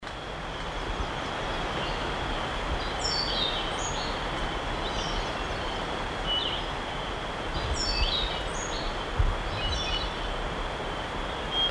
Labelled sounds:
Orange-billed Nightingale-Thrush (Catharus aurantiirostris)
- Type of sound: song
- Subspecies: phaeopleurus
- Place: La Suiza (SFF Otun/Quimbaya), corregimiento La Florida, Pereira, Risaralda, Colombia
- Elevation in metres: 1700
- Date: 1999-03-20 05:45